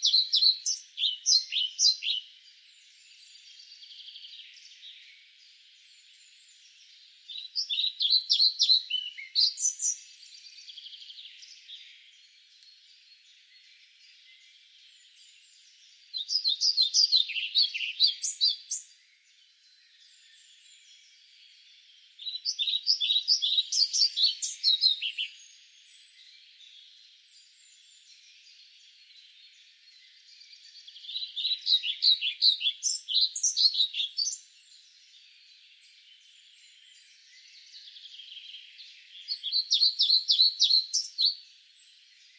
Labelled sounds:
European Pied Flycatcher (Ficedula hypoleuca)
- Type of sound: song